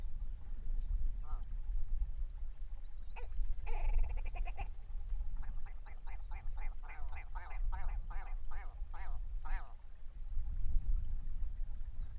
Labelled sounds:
Willow Ptarmigan (Lagopus lagopus)
- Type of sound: call, dawn song
- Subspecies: scotica
- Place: Sally Gap, Ireland
- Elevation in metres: 500
- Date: 2021-05-31 05:00